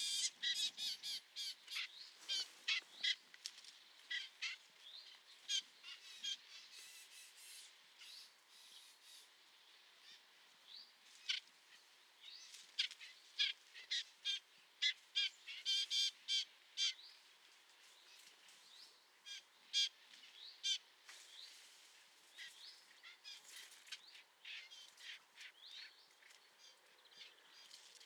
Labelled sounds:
Eurasian Reed Warbler (Acrocephalus scirpaceus)